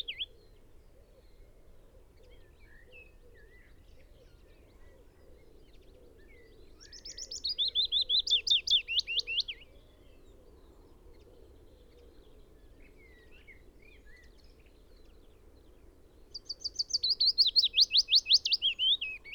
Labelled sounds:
Willow Warbler (Phylloscopus trochilus)
- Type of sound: song